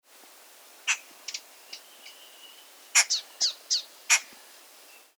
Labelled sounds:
Black-backed Barbet (Lybius minor)
- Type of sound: call
- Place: Mutinondo Wilderness area, Northern Province, Zambia
- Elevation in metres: 1500
- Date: 2020-05-19